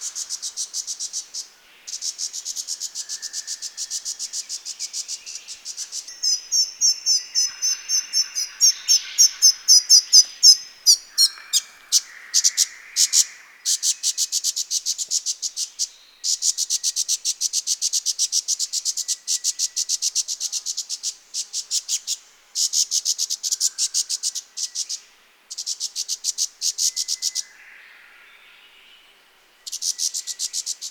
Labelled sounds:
White-browed Scrubwren (Sericornis frontalis)
- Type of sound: call